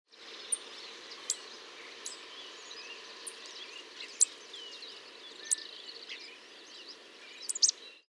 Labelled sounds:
Grassland Yellow Finch (Sicalis luteola)
- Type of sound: call
- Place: Quetalmahue, Chiloé, X Región, Chile
- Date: 2018-12-05 08:30